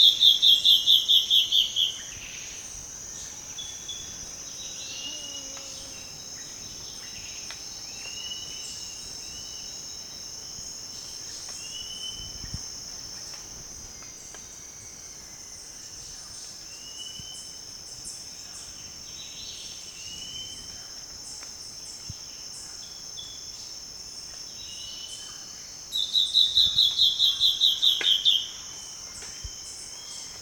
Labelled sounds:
Black-faced Antbird (Myrmoborus myotherinus)
- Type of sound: song